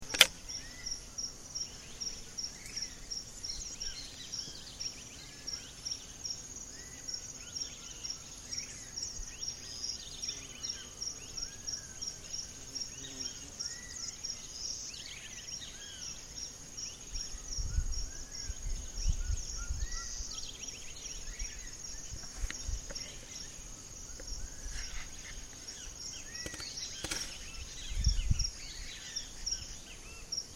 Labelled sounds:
Brown-crested Flycatcher (Myiarchus tyrannulus)
- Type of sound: call, song
- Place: Tocantins, Brazil
- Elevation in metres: 280
- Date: 2009-10-14 07:30